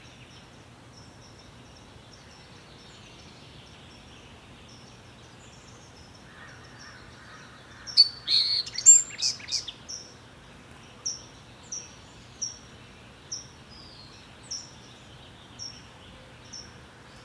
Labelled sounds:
Song Sparrow (Melospiza melodia)
- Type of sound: song